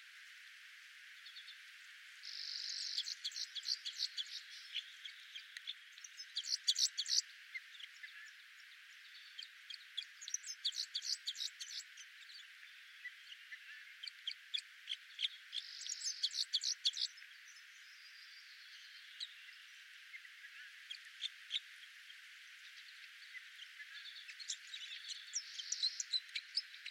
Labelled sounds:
Parrot Crossbill (Loxia pytyopsittacus)
- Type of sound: song